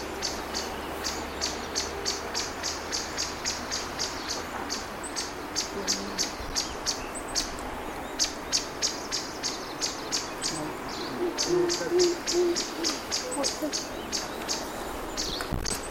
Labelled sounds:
Chestnut Thrush (Turdus rubrocanus)
- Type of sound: call